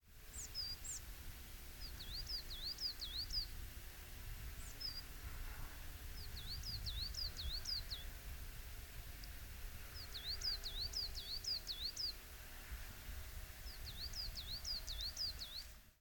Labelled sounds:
Coal Tit (Periparus ater)
- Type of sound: call, song
- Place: Arrondissement de Bonneville (near Cordon), Haute-Savoie, Auvergne-Rhône-Alpes, France
- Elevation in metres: 900
- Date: 2024-03-14 15:00